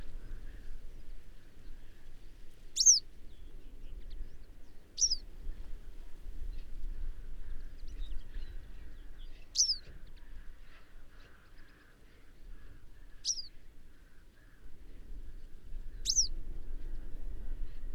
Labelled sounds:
Western Yellow Wagtail (Motacilla flava)
- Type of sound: call, flight call
- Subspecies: flavissima
- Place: Ryedale District (near West Lutton), North Yorkshire, England, United Kingdom
- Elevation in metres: 110
- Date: 2020-07-25 06:21